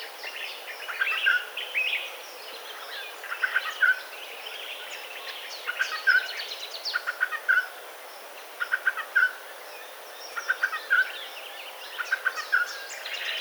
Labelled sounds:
Little Greenbul (Eurillas virens)
- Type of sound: song
- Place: Coagri, Quinhámel, Biombo, Guinea-Bissau
- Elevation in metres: 10
- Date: 2020-02-20 08:00